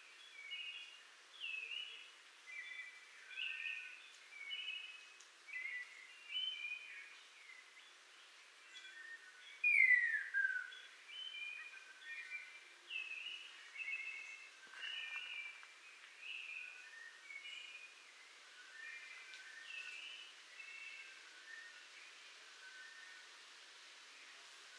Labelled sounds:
Long-tailed Manakin (Chiroxiphia linearis)
- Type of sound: call